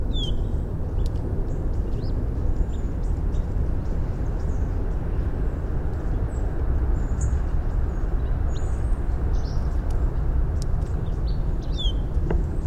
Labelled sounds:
Olive Warbler (Peucedramus taeniatus)
- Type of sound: call
- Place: Mex DF entrance Desierto de los Leones, Mexico
- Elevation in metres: 2900
- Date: 2015-11-12 08:00